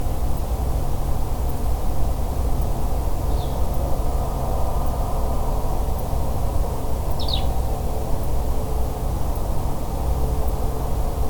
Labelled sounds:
Eurasian Skylark (Alauda arvensis)
- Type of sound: nocturnal flight call
- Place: Great Britain (near Highbridge), Somerset, England, United Kingdom
- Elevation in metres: 10
- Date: 2022-11-30 00:10
- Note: This sounds frustratingly familiar but I cannot seem to get the ID